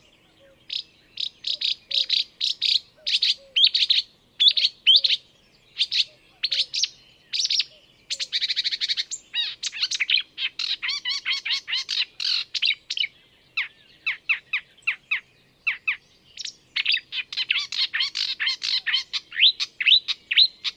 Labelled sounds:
Marsh Warbler (Acrocephalus palustris)
- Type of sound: song